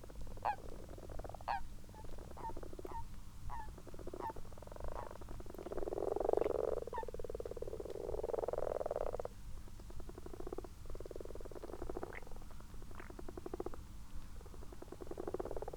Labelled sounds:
Common Frog (Rana temporaria)
- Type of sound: advertisement call